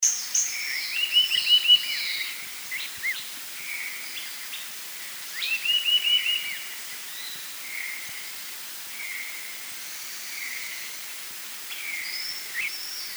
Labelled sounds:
Sibilant Sirystes (Sirystes sibilator)
- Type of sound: song
- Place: Boa Nova wet forest, Bahia, Brazil
- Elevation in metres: 800
- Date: 1999-05-11 07:11